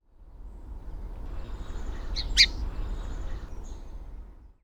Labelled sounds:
Song Sparrow (Melospiza melodia)
- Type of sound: call, vimp
- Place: Morro Coast Audubon Society Sweet Springs Nature Preserve (near Baywood-Los Osos), San Luis Obispo County, California, United States
- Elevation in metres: 0
- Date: 2024-04-24 9:03